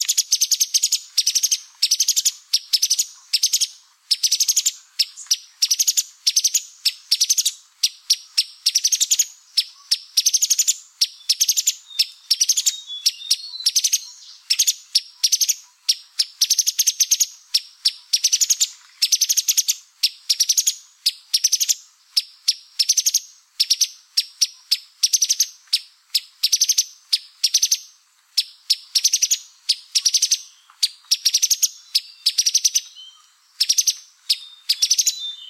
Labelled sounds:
Streaked Spiderhunter (Arachnothera magna)
- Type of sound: call
- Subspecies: magna
- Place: Fraser's Hill, Pahang, Malaysia
- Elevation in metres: 1200
- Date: 2013-12-23 12:00